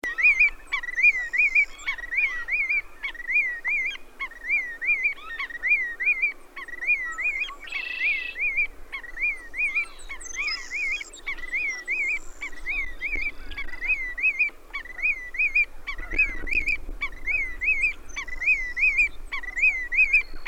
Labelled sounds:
Willet (Tringa semipalmata)
- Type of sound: flight display
- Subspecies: inornata
- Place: Quill Lakes, Road 640, SK, Canada
- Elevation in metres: 550
- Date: 2013-05-16 13:48